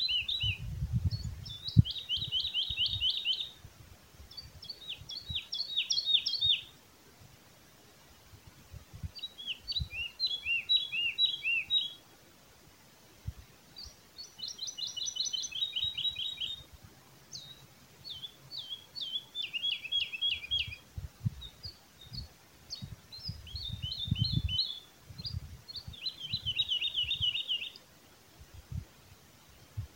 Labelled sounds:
Woodlark (Lullula arborea)
- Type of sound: song